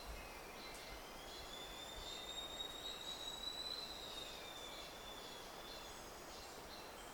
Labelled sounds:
Ocellated Antbird (Phaenostictus mcleannani)
- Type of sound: song
- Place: TCU Research Station, Costa Rica
- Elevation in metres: 600
- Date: 2011-03-18 07:15
- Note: Unseen indvudal. A bird was seen in the area carrying nest material the day before. Unfortunatly I could not find the nest, as it is undescibed to my knowladge